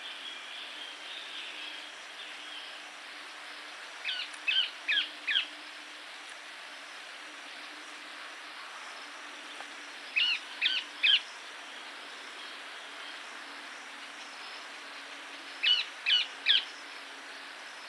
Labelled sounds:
Black-hooded Antwren (Formicivora erythronotos)